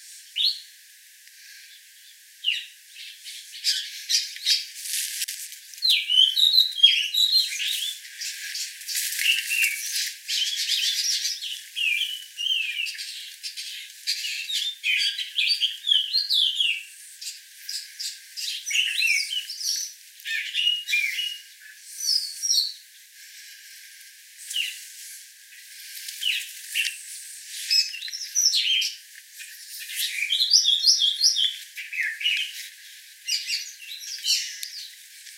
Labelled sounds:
Mocking Cliff Chat (Thamnolaea cinnamomeiventris)
- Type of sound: song